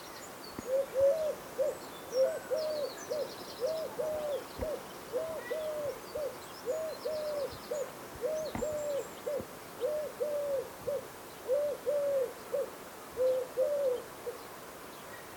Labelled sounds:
Eurasian Collared Dove (Streptopelia decaocto)
- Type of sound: song
- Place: Power Head, County Cork, Ireland
- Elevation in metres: 20
- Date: 2018-04-28 16:32
- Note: Territorial call ('song') of a presumed male bird